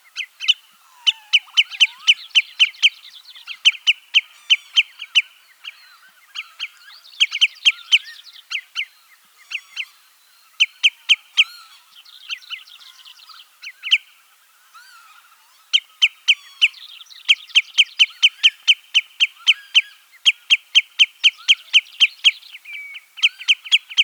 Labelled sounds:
Common Redshank (Tringa totanus)
- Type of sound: call